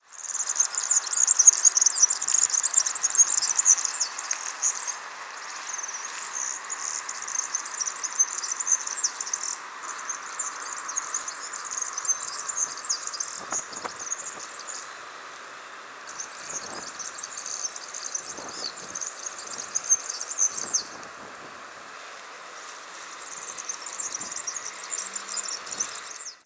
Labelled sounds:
European Serin (Serinus serinus)
- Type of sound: song
- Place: Avenida Artur Soares, São Vicente, Braga, Portugal
- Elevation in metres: 180
- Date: 2022-01-26 11:26